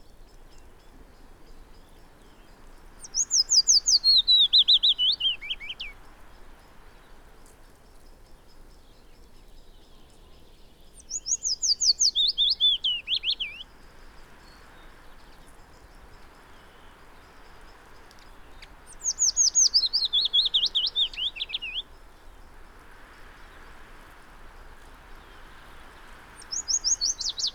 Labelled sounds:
Willow Warbler (Phylloscopus trochilus)
- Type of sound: song